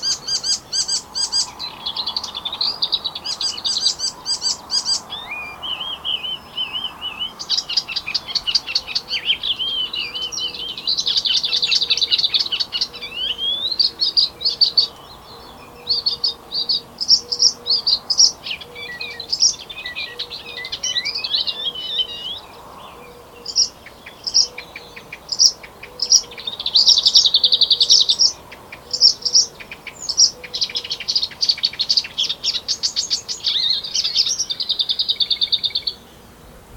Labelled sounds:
Icterine Warbler (Hippolais icterina)
- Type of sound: song